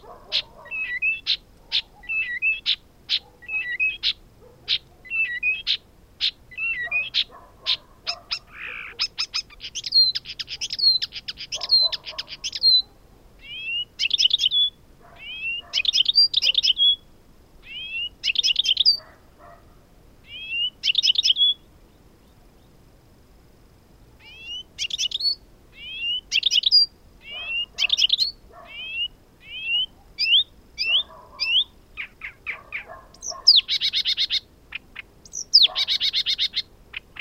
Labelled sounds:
Blyth's Reed Warbler (Acrocephalus dumetorum)
- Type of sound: song